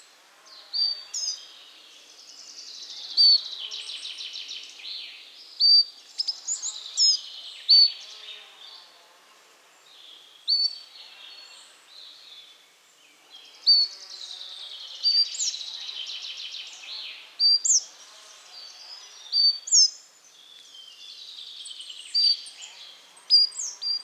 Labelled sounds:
Coal Tit (Periparus ater)
- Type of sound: alarm call, call, "tristis-like calls"
- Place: Grande-Rivière Château, Jura, Bourgogne-Franche-Comté, France
- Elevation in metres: 1100
- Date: 2021-03-31 07:30